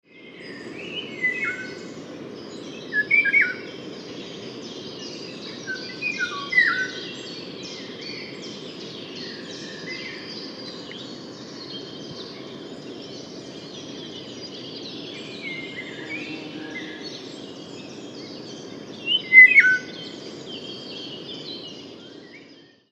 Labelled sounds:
Eurasian Golden Oriole (Oriolus oriolus)
- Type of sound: song
- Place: Rhine at Kirschgartshausen, Germany
- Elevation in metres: 97
- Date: 2011-05-14 08:00
- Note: Two males singing in the tops of high poplars .Recording equipment: Tascam HD P2, Telinga Pro7 Stereo Dat Mic